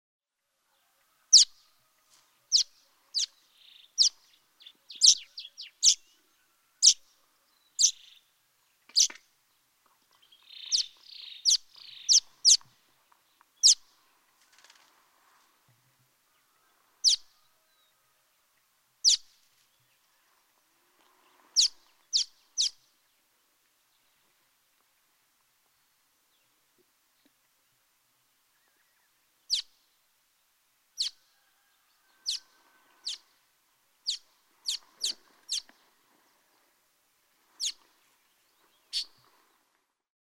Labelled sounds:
Southern Masked Weaver (Ploceus velatus)
- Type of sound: call
- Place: Namibgrens guest farm, Namibia
- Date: 2016-11-06 7:00